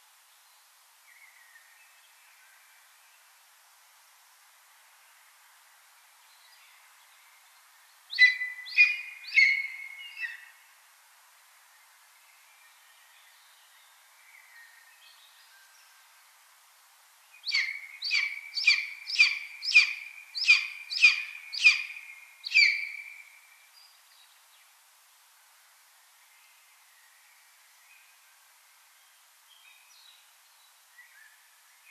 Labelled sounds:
Lesser Spotted Eagle (Clanga pomarina)
- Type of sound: call